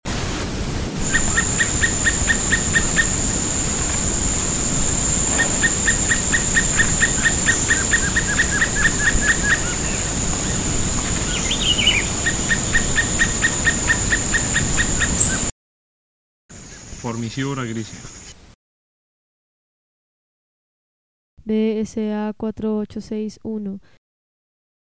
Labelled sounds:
Northern White-fringed Antwren (Formicivora intermedia)
- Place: SFF Los Colorados, Colombia
- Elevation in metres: 300
- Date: 1996-01-08